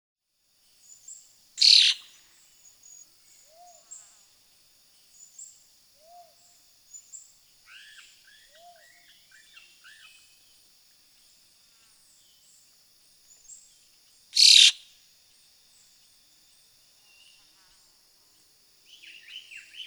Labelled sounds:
Slaty Cuckooshrike (Coracina schistacea)
- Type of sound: call
- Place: Kokolomboi, Peleng - above village, Indonesia
- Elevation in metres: 900
- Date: 2019-12-30 13:30
- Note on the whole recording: Calls from a male perched high in tall forest